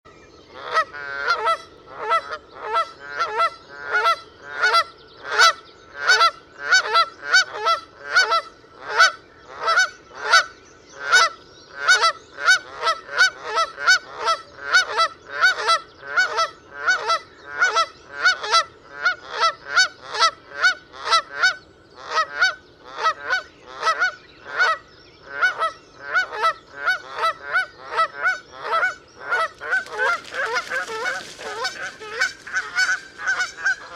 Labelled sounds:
Canada Goose (Branta canadensis)
- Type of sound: alarm call, flight call
- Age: adult
- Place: Geel, Antwerp, Flanders, Belgium
- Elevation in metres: 10
- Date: 2020-05-07 06:50
- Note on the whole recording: Pair in breeding territory. Alarmed by our appearance and took off